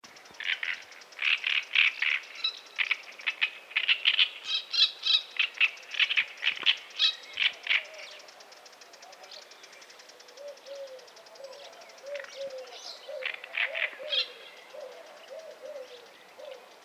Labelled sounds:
Great Reed Warbler (Acrocephalus arundinaceus)
- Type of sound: song
- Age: adult
- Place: Otok Pag, Vlašići and environment, Croatia
- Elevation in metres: 10
- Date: 2022-05-23 18:45
- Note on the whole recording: Bird singing in an unusual habitat - a thicket of young Robinias within the village near beach